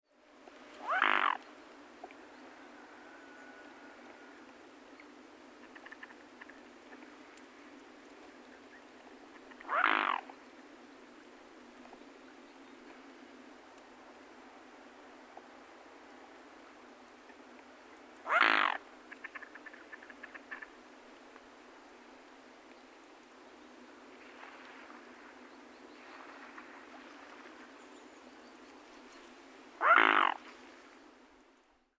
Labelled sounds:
Mute Swan (Cygnus olor)
- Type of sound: call
- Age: adult
- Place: Gmina Iłowo-Osada, Działdowo County, Warmian-Masurian Voivodeship, Poland
- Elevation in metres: 130
- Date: 2014-10-15 11:00